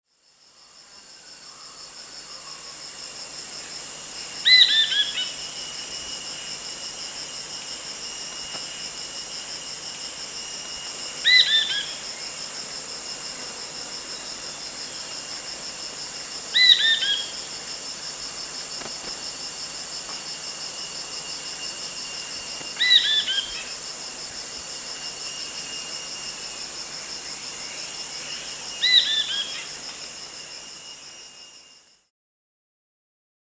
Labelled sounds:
Crimson-winged Woodpecker (Picus puniceus)
- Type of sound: song
- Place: Danum Valley, Sabah, Borneo, Malaysia
- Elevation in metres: 240